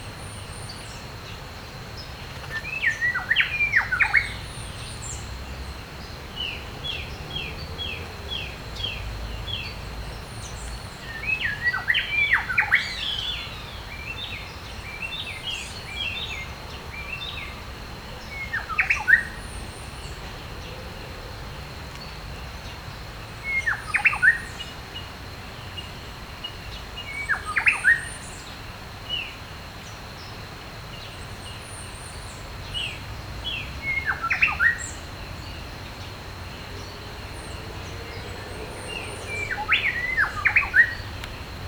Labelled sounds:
Whiskered Wren (Pheugopedius mystacalis)
- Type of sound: song